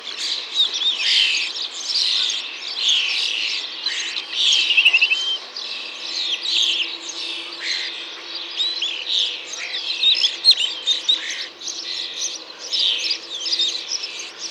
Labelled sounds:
Spotless Starling (Sturnus unicolor)
- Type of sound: alarm call, call, song
- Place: Zaragoza (near Juslibol), Zaragoza, Aragon, Spain
- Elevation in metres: 220
- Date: 2022-05-23 15:00